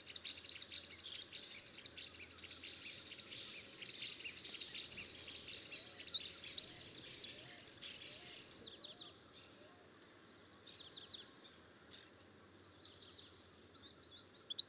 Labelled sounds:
White-naped Xenopsaris (Xenopsaris albinucha)
- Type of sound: song